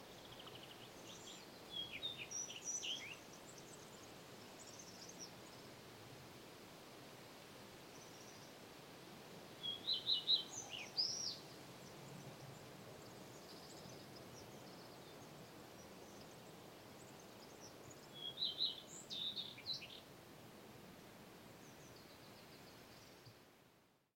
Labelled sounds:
Common Redstart (Phoenicurus phoenicurus)